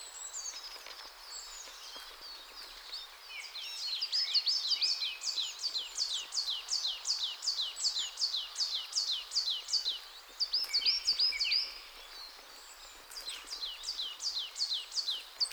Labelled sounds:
Coal Tit (Periparus ater)
- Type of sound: song